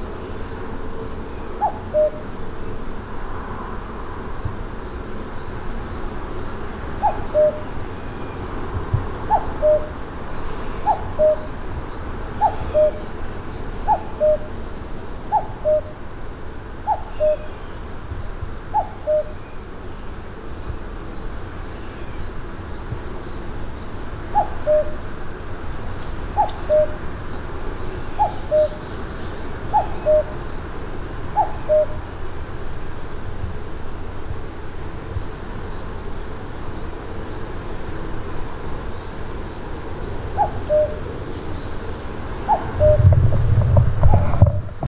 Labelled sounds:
Common Cuckoo (Cuculus canorus)
- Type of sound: call